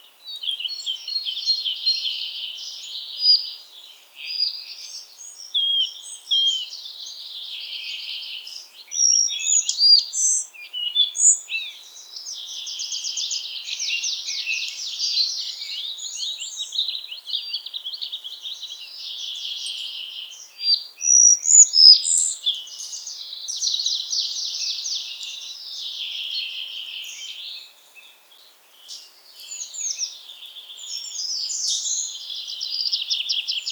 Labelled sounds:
Collared Flycatcher (Ficedula albicollis)
- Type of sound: song